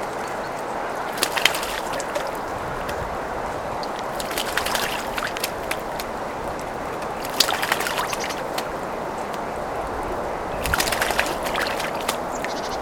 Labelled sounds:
Hooded Crow (Corvus cornix)
- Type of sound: call